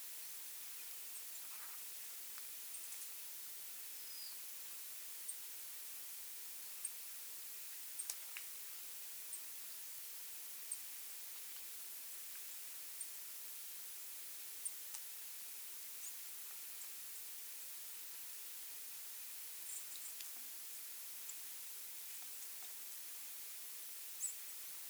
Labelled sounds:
Yellow-scarfed Tanager (Iridosornis reinhardti)
- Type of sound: call